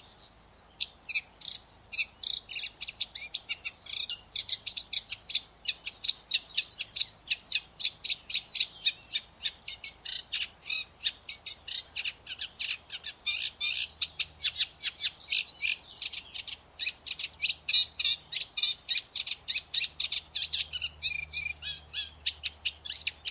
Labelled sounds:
Eurasian Reed Warbler (Acrocephalus scirpaceus)
- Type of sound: song